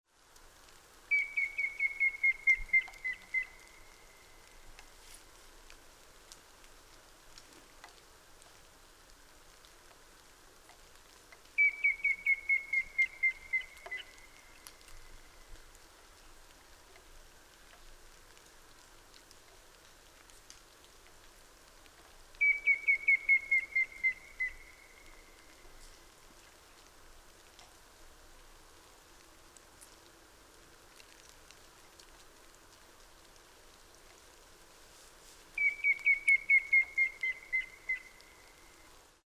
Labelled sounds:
Grey-headed Woodpecker (Picus canus)
- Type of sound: song
- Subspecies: canus
- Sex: male
- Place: Gmina Stary Brus (near Kołacze), włodawski, lubelskie, Poland
- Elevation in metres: 160
- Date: 2016-02-28 15:00
- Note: Relative distance 200m. By the hollow made in Alder tree